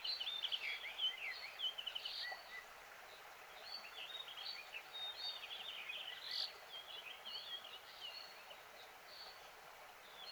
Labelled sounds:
Blue Rock Thrush (Monticola solitarius)